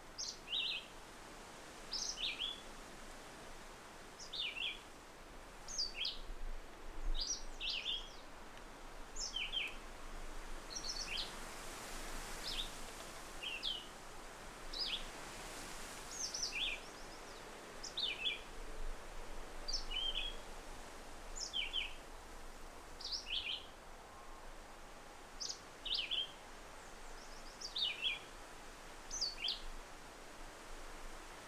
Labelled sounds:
Philadelphia Vireo (Vireo philadelphicus)
- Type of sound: song